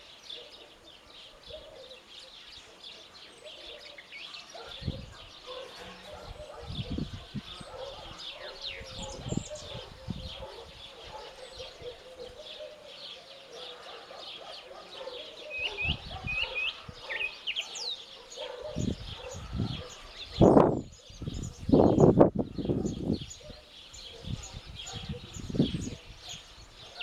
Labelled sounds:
Song Thrush (Turdus philomelos)
- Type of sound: song